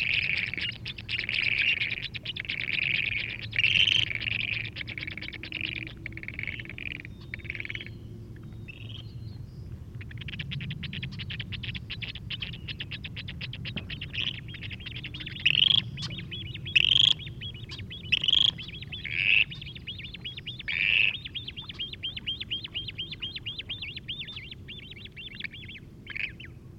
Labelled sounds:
Clark's Grebe (Aechmophorus clarkii)